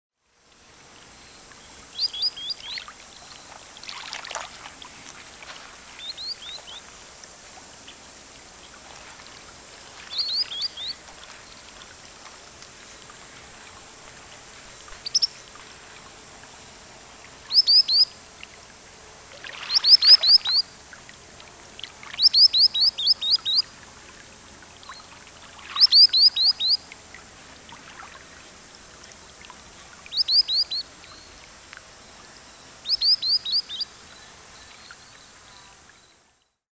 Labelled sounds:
Spotted Sandpiper (Actitis macularius)
- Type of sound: call, flight call
- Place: River Lakes Conservation Area near Viera, Brevard Co, Florida, United States
- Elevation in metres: 0
- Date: 2018-08-20 08:41
- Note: one, mostly flight except the very beginning